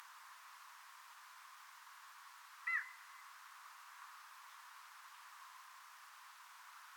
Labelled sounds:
Little Bittern (Ixobrychus minutus)
- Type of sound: nocturnal flight call
- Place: Maresme (near El Masnou), Barcelona, Catalunya, Spain
- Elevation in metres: 40
- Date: 2021-09-03 04:40